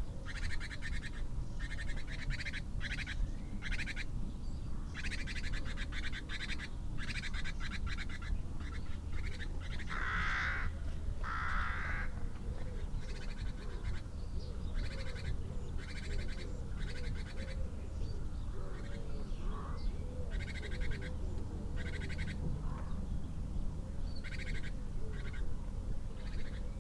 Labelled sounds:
Great Tit (Parus major)
- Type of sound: call